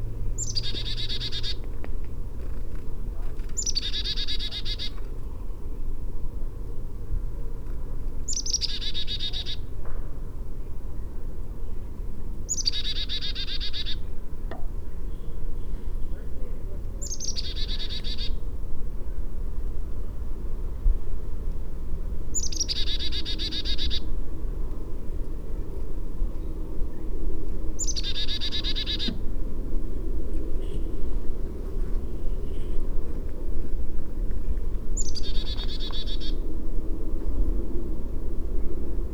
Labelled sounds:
Black-capped Chickadee (Poecile atricapillus)